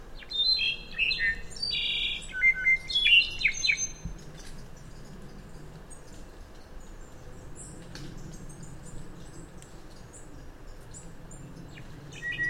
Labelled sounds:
Slate-colored Solitaire (Myadestes unicolor)
- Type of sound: call
- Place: Mexico, Oaxaca, Road 175 Km 90- 80
- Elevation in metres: 2600
- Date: 2017-01-17 15:00